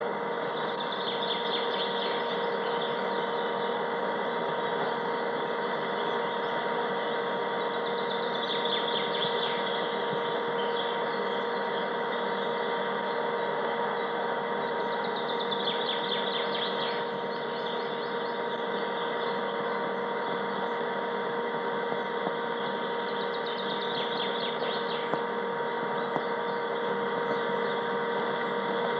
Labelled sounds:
Common Chaffinch (Fringilla coelebs)
- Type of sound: song
- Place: Sosnovka, Russian Federation
- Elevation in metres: 100
- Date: 1991-06-15